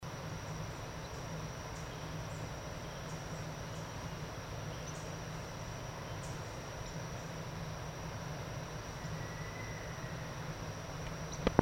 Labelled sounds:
Little Tinamou (Crypturellus soui)
- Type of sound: song
- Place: Río Santiago Nature Resort, Masica, Atlántida, Honduras
- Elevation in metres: 160
- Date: 2016-02-04 07:00